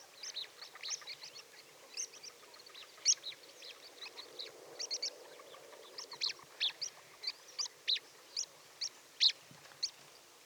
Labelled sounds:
Richard's Pipit (Anthus richardi)
- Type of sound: flight call
- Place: Zereg, Khovd, Mongolia
- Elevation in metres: 1100
- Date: 2022-09-04 08:30